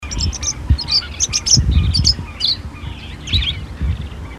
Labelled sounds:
Tawny-headed Swallow (Alopochelidon fucata)
- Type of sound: flight call
- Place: Tapira, Minas Gerais State, Brazil
- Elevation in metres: 1200
- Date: 2005-07-04 09:30